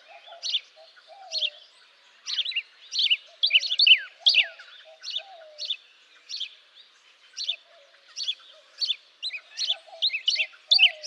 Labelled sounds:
Northern Cardinal (Cardinalis cardinalis)